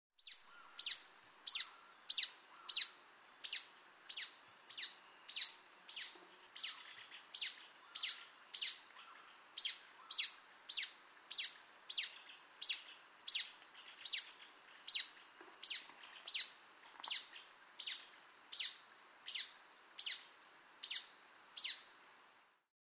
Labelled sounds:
Golden-crowned Flycatcher (Myiodynastes chrysocephalus)